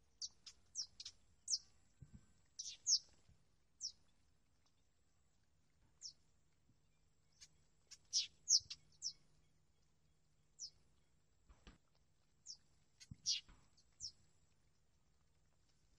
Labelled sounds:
Black-headed Weaver (Ploceus melanocephalus)